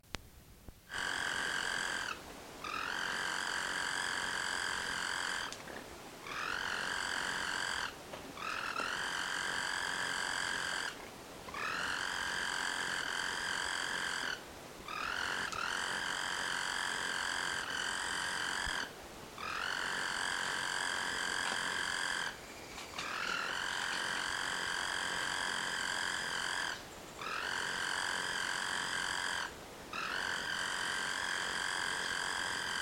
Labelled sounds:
Black-throated Tody-Tyrant (Hemitriccus granadensis)
- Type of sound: song
- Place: Huila, San Agustín, Reserva Los Yalcones, El Palmar. Interfluvio Quebrada El Palmar - Rio Balseros, Colombia
- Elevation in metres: 2500
- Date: 2005-08-14 9:15